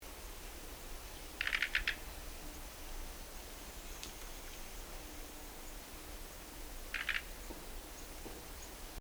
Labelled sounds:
White-browed Bush Robin (Tarsiger indicus)
- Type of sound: song
- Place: Bompu, Arunachal Pradesh, India
- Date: 2009-02-17
- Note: Female type calling at roadside